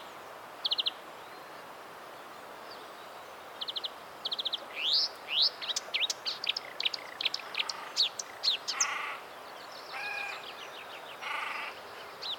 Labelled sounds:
Marsh Warbler (Acrocephalus palustris)
- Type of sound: song